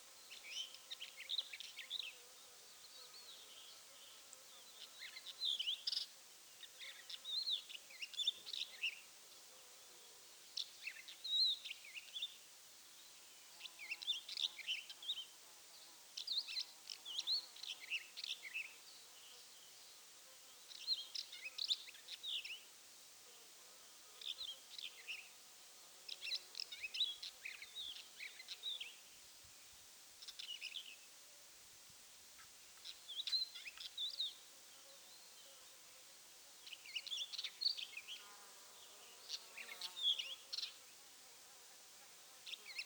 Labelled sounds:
Black Wheatear (Oenanthe leucura)
- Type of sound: song
- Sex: male
- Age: adult
- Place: Monegros (near Castelflorite), Huesca, Aragon, Spain
- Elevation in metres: 280
- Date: 2023-02-18 12:00
- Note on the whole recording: Marcaje sonoro y visual del territorio. Constantes movimientos a puntos elevados y apertura de la cola. Sound and visual marking of the territory. Constant movements to high points and opening of the tail